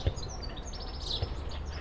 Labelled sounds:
European Goldfinch (Carduelis carduelis)
- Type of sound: song
- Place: Baix Camp (near Cambrils), Tarragona, Catalunya, Spain
- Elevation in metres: 20
- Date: 2020-06-28 20:00